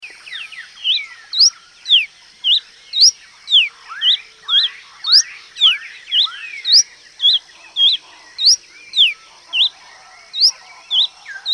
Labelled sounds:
Yellow-billed Cardinal (Paroaria capitata)
- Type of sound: song
- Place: Fazenda Santa Tereza, Rio Pixaim, Mato Grosso, Brazil
- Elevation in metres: 110
- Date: 2012-10-14 05:40
- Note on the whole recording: natural vocalizations; song from a bird perched low in a large tree along a river